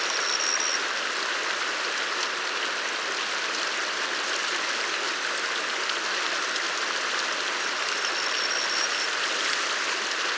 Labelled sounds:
Plumbeous Water Redstart (Phoenicurus fuliginosus)
- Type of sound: song
- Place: Qijiawan River, Taiwan
- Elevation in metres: 1900
- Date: 2020-01-20 16:00